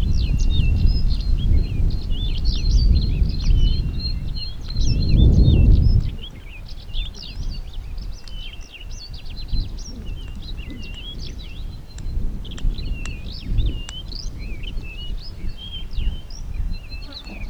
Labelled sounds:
Melodious Lark (Mirafra cheniana)